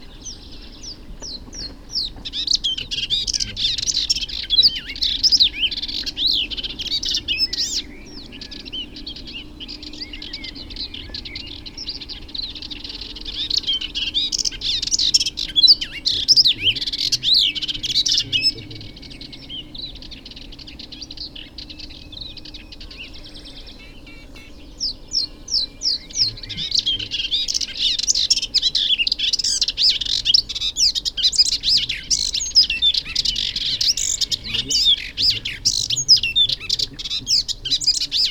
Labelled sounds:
Melodious Warbler (Hippolais polyglotta)
- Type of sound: song
- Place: Arboussols, Pyrénées-Orientales, Occitanie, France
- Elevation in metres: 600
- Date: 2017-05-30 09:43
- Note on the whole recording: Zoom H6 - Sennheiser ME66. During a bird training for AFB (French Agency for Biodiversity - Agence française pour la biodiversité)